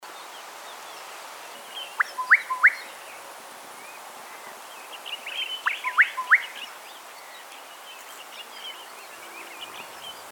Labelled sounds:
Gorgeous Bushshrike (Telophorus viridis)
- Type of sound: song
- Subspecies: nigricauda
- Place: Arabuko-Sokoke Forest, Kenya
- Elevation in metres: 60
- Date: 2018-12-03 16:17